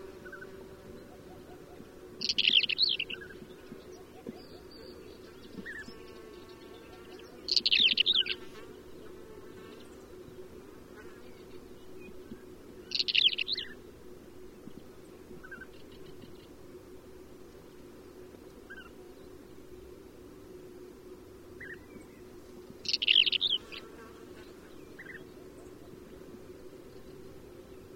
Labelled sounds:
Western Black-eared Wheatear (Oenanthe hispanica)
- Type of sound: song